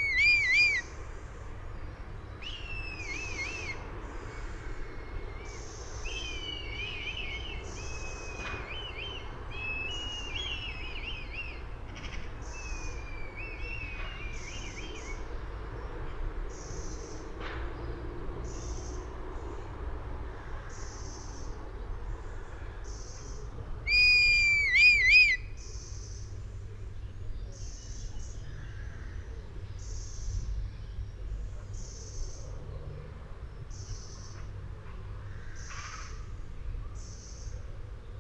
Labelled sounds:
Red Kite (Milvus milvus)
- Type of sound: call